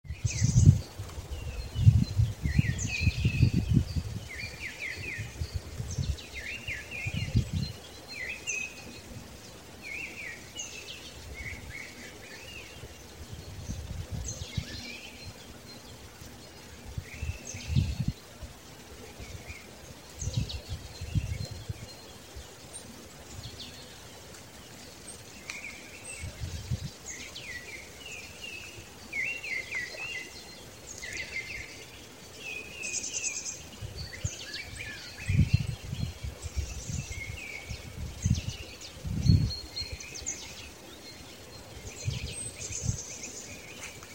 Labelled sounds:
Mistle Thrush (Turdus viscivorus)
- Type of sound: song
- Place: Klokočevik, Općina Garčin, Brodsko-posavska županija, Croatia
- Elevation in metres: 150
- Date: 2021-01-29 09:30